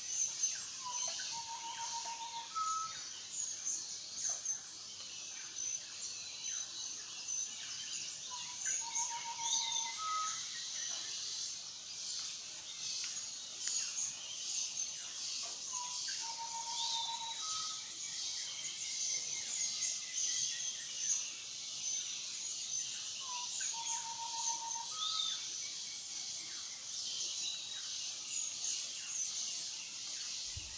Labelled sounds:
Rufous-and-white Wren (Thryophilus rufalbus)
- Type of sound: song